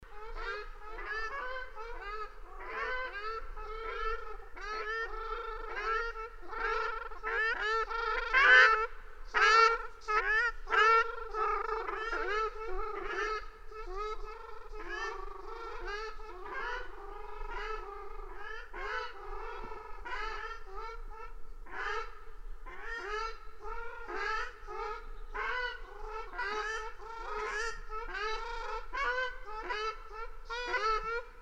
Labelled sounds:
Ruddy Shelduck (Tadorna ferruginea)
- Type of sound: advertising call
- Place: Dzhukey, Kazakhstan
- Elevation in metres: 398
- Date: 2011-05-07 06:31
- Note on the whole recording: display of 5 individuals during 2 hours